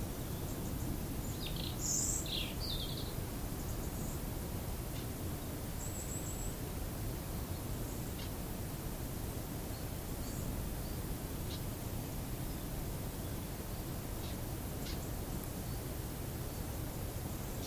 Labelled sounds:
Eurasian Reed Warbler (Acrocephalus scirpaceus)
- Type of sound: call